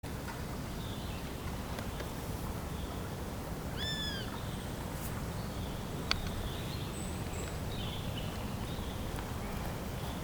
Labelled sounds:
Eurasian Sparrowhawk (Accipiter nisus)
- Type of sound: flight call
- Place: Yuksary, Kilemarskiy rayon, Respublika Mariy El, Russian Federation
- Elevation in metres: 100
- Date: 2017-04-28 13:30